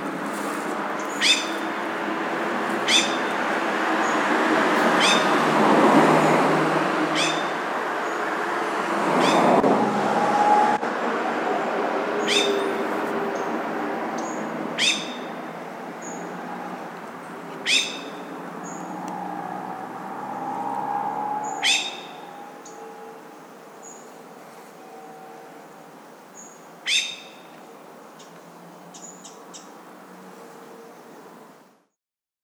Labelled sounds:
Unicolored Jay (Aphelocoma unicolor)
- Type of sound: call